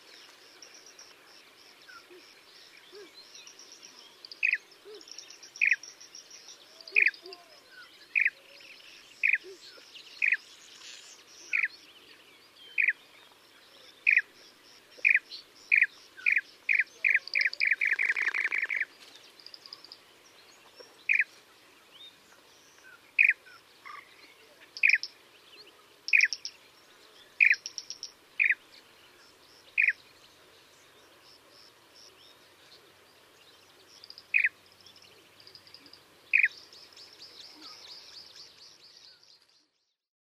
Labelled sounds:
Little Rush Warbler (Bradypterus baboecala)
- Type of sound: song